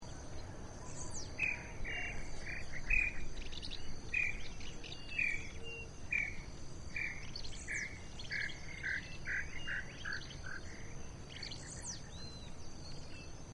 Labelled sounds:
Tataupa Tinamou (Crypturellus tataupa)
- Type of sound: song
- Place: Jaén, Cajamarca Region, Peru
- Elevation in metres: 800
- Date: 2011-05-15 06:38
- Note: singing from hidden area in tall grass just off the road